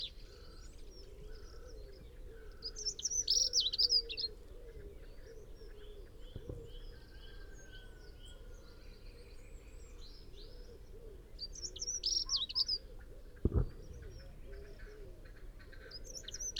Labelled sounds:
Dunnock (Prunella modularis)
- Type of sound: song
- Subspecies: occidentalis
- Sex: male
- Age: adult
- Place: Ryedale District (near Helperthorpe), North Yorkshire, England, United Kingdom
- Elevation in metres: 80
- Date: 2021-04-04 06:32